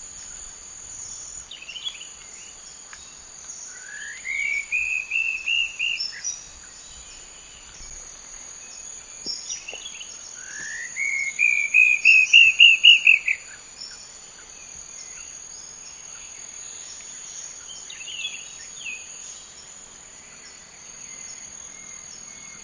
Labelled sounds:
Square-tailed Drongo-Cuckoo (Surniculus lugubris)
- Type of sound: song